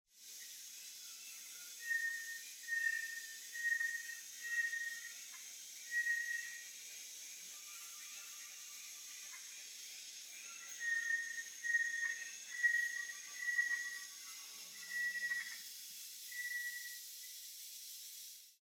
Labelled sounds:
Bartlett's Tinamou (Crypturellus bartletti)
- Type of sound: song
- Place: Tipishca Lodge, Madre de Dios, Peru
- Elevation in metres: 220
- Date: 2013-02-19 18:09